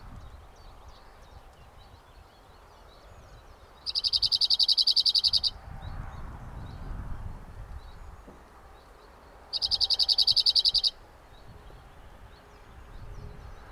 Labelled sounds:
Cirl Bunting (Emberiza cirlus)
- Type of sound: song